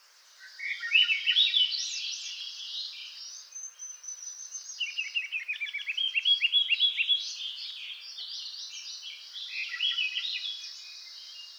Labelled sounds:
Ruby-crowned Kinglet (Corthylio calendula)
- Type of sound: song